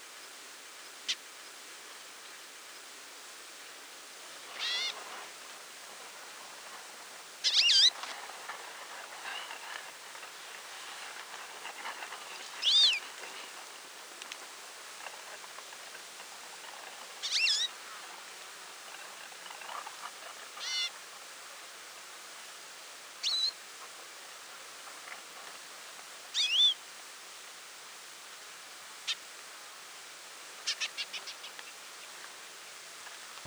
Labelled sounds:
Andean Siskin (Spinus spinescens)
- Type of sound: call, flight call
- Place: Via Nevado del Ruiz, Manizales, Caldas, Colombia
- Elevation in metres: 4070
- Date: 2022-08-07 14:50